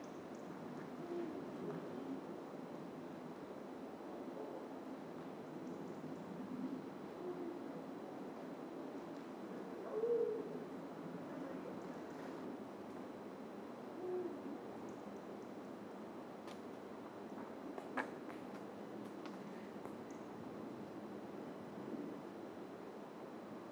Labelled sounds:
Eurasian Eagle-Owl (Bubo bubo)